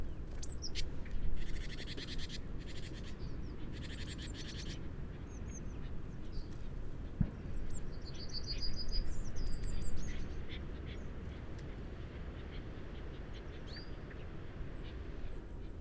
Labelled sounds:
Great Tit (Parus major)
- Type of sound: call
- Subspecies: newtoni
- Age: adult
- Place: Ryedale District (near Helperthorpe), North Yorkshire, England, United Kingdom
- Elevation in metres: 80
- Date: 2020-02-25 08:03
- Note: Great tit call ... parabolic ... not filtered ... background noise